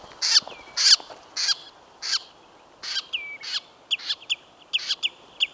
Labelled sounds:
Common Snipe (Gallinago gallinago)
- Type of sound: flight call
- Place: Reykhólar, Westfjords Region, Iceland
- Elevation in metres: 10
- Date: 2018-07-19 05:00